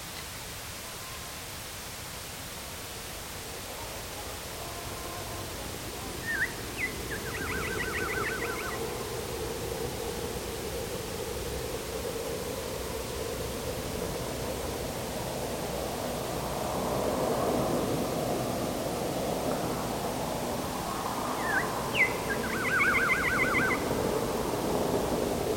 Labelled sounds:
Siberian Jay (Perisoreus infaustus)
- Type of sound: song